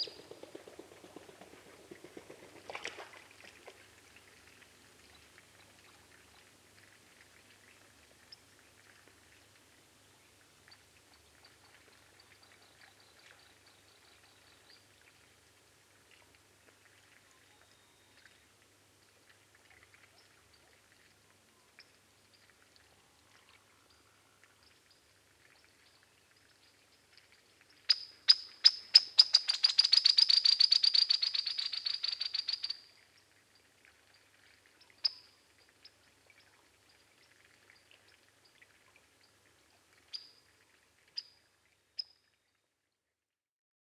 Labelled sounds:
Black-fronted Dotterel (Elseyornis melanops)
- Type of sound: call